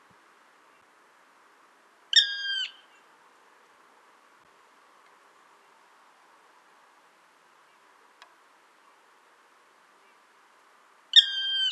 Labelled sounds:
Black Woodpecker (Dryocopus martius)
- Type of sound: song